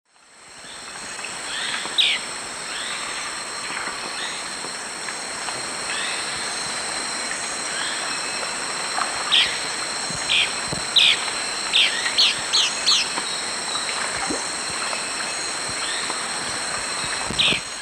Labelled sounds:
Three-striped Flycatcher (Conopias trivirgatus)
- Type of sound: call
- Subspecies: berlepschi
- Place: Sucumbíos: Imuyacocha (Lagartococha), Ecuador
- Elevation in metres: 190